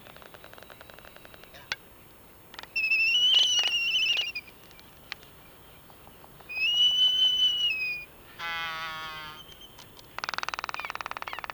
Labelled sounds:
Laysan Albatross (Phoebastria immutabilis)